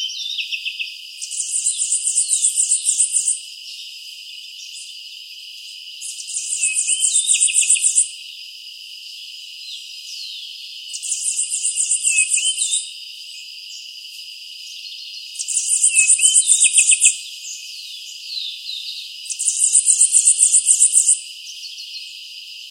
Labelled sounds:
Bananaquit (Coereba flaveola)
- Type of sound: song